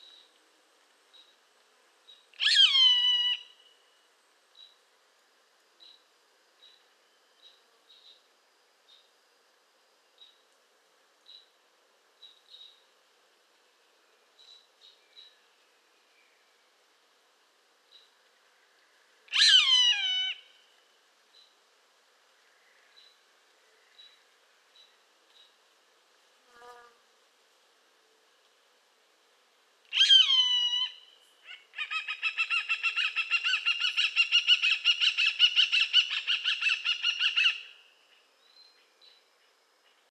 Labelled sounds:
Roadside Hawk (Rupornis magnirostris)
- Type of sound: call